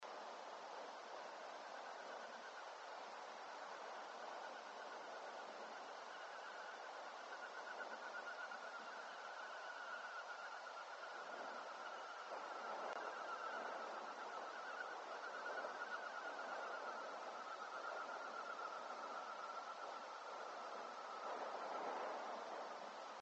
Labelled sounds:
Common Goldeneye (Bucephala clangula)
- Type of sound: wings during flight
- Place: Denali, Alaska, United States
- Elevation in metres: 3004
- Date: 2010-06-14 04:12